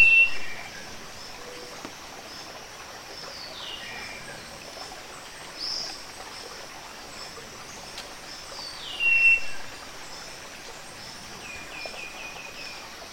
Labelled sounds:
Southern Nightingale-Wren (Microcerculus marginatus)
- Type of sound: song